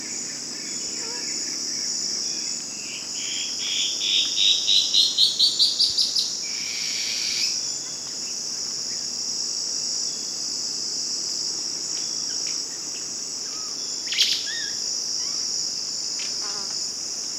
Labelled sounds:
Dusky-throated Antshrike (Thamnomanes ardesiacus)
- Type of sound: song
- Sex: male
- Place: Itacoatiara, Itacoatiara, Amazonas, Brazil
- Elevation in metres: 20
- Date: 2018-05-28 07:00